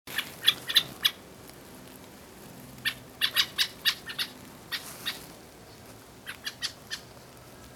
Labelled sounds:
Great Thrush (Turdus fuscater)
- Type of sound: call
- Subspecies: gigas
- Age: adult
- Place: Cajicá, Cajicá, Cundinamarca, Colombia
- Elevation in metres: 2600
- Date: 2020-07-20 11:30